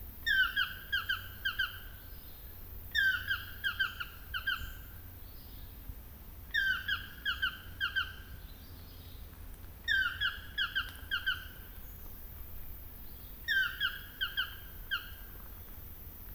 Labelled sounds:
Yellow-throated Toucan (Ramphastos ambiguus)
- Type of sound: song